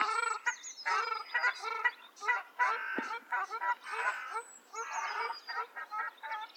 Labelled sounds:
Ruddy Shelduck (Tadorna ferruginea)
- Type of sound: flight call
- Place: Neustadt bei Coburg, Oberfranken, Bayern, Germany
- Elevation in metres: 340
- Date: 2022-03-27 08:30